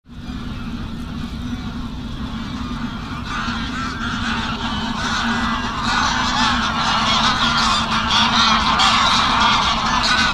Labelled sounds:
Greylag Goose (Anser anser)
- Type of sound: flight call
- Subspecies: anser
- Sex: female, male
- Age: adult
- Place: Gmina Somianka (near Somianka-Parcele), Powiat wyszkowski, Mazowieckie, Poland
- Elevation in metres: 100
- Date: 2021-01-24 11:00
- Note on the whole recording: Flocks of some hundreds (~800) flying over